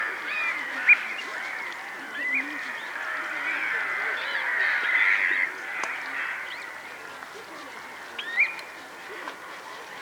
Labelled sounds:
Common Ringed Plover (Charadrius hiaticula)
- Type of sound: call, flight call, short calls
- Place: Dragey-Ronthon, Manche, Normandy, France
- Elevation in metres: 10
- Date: 2019-08-24 22:00